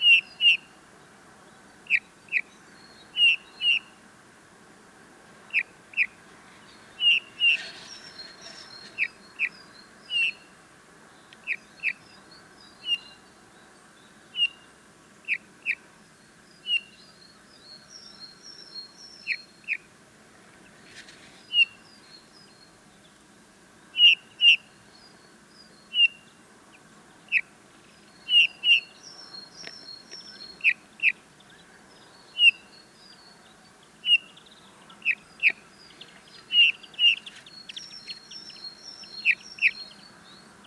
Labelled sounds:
Eurasian Bullfinch (Pyrrhula pyrrhula)
- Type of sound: song